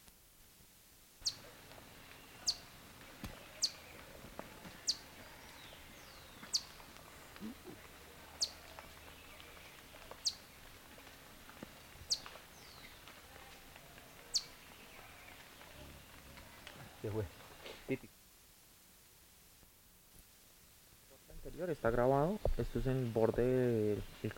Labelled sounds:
Fawn-breasted Brilliant (Heliodoxa rubinoides)
- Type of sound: call
- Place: Corregimiento de Bitaco, Finca Montebello, Chicoral, La Cumbre, Valle del Cauca, Colombia
- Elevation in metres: 2020
- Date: 2003-02-08